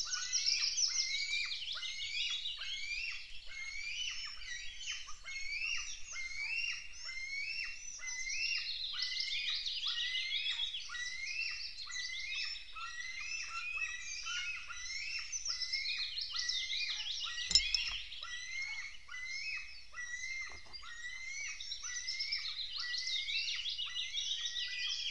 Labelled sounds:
White-tailed Eagle (Haliaeetus albicilla)
- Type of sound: begging call